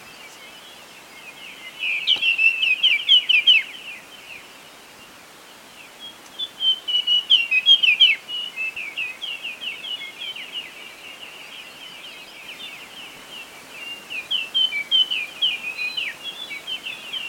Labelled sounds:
Mountain Blackeye (Zosterops emiliae)
- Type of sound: dawn song
- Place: Laban Rata, Mount Kinabalu, Sabah, Malaysia
- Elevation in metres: 3300
- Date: 1982-11-18 05:45
- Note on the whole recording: Dawn chorus of several birds. In low vegetation above tree-line at Panar Laban, 3300m. Wind and rushing streams